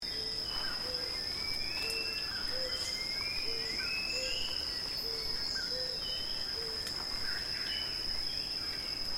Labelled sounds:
Narina Trogon (Apaloderma narina)
- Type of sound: song
- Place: Mbam et Djerem National Park, WCS research station for Chimpanzee studies, main camp, Cameroon
- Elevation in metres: 750
- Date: 2019-03-04 08:00
- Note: Same male as XC498513, but four minutes later